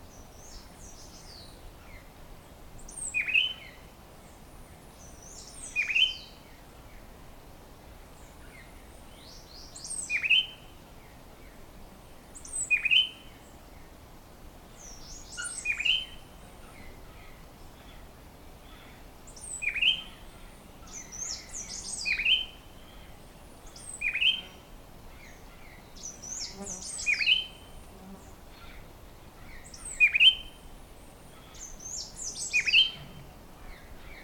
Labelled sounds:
Grey-breasted Wood Wren (Henicorhina leucophrys)